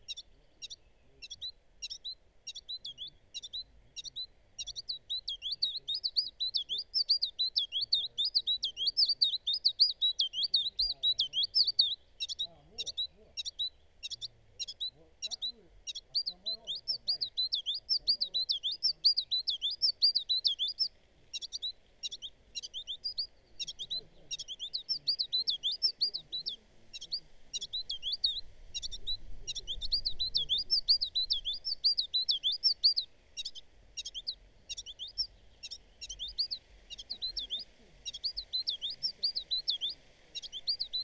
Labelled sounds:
Common Chiffchaff (Phylloscopus collybita)
- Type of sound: song